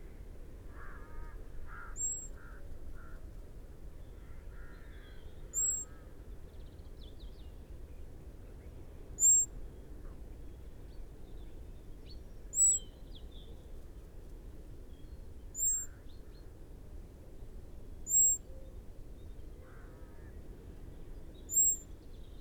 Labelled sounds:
Common Blackbird (Turdus merula)
- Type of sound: call